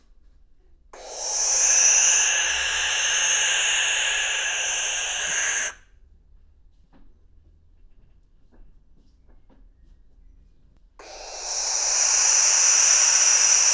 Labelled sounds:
American Barn Owl (Tyto furcata)
- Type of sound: alarm call
- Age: juvenile
- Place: Mx, Distrito Federal, Lomas de Bezares, Calle Colina, Mexico
- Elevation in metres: 2400
- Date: 2019-06-25 09:30
- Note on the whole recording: bird in hand, keep in captivity before release. wildtronics mono ampli Tascam Dr05